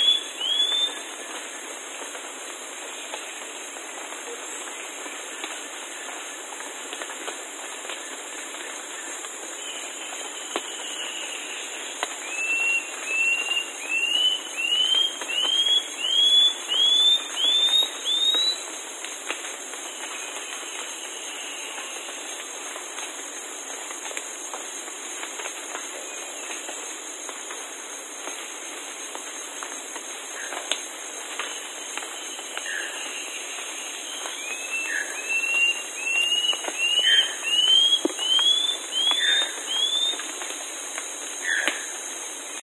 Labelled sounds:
Common Scale-backed Antbird (Willisornis poecilinotus)
- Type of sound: song